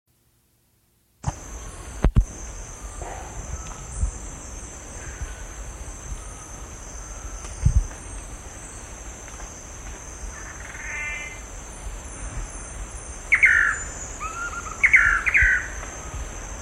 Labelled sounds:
Blue-backed Manakin (Chiroxiphia pareola)
- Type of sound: song
- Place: Manu Wildlife Centre, Madre de Dios, Peru
- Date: 2000-07-01 11:32